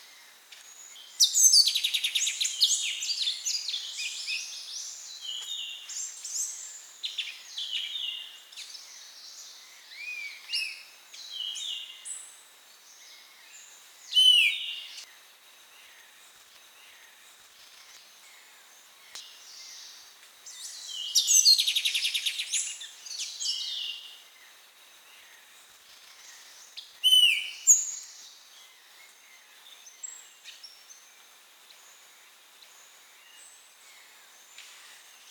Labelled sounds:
Black-throated Shrike-Tanager (Lanio aurantius)
- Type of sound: call, song
- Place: Black Rock, Cayo District, Belize
- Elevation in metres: 90
- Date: 2023-07-24 07:30
- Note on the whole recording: Male & female pair singing & calling